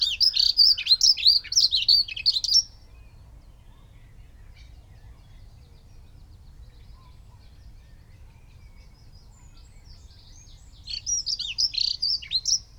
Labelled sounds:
Dunnock (Prunella modularis)
- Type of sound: song
- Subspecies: modularis
- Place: Ryedale District (near Helperthorpe), North Yorkshire, England, United Kingdom
- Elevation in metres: 80
- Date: 2019-03-26 05:09
- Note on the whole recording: Dunnock song ... not filtered ... SASS ... background noise ... taken from extended recording